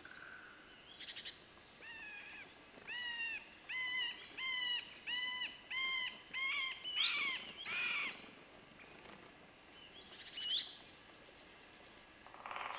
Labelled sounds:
Great Tit (Parus major)
- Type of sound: call